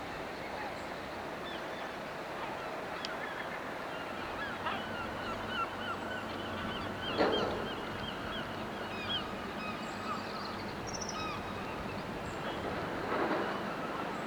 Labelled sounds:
European Herring Gull (Larus argentatus)
- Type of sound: nocturnal flight call